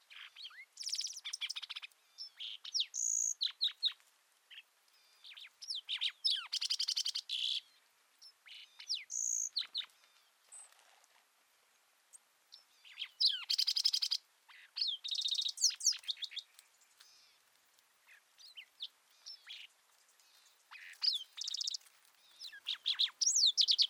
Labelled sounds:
Green-tailed Towhee (Pipilo chlorurus)
- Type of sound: song